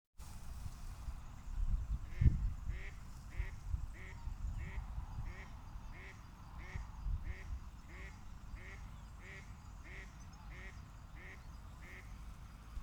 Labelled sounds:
Mallard (Anas platyrhynchos)
- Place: Parc Natural del Delta de l'Ebre (near Camarles), Tarragona, Catalonia, Spain
- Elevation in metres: 0
- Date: 2023-02-16 11:30